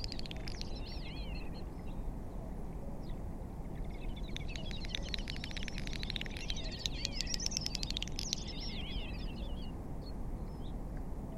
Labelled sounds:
Great Snipe (Gallinago media)